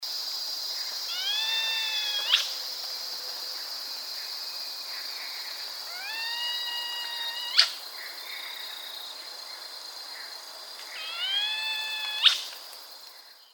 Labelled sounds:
White-throated Woodcreeper (Xiphocolaptes albicollis)
- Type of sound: call
- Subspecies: albicollis
- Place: Intervales State Park. Carmo road, Brazil
- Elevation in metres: 800
- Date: 2004-04-05 06:12
- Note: Humid submontane forest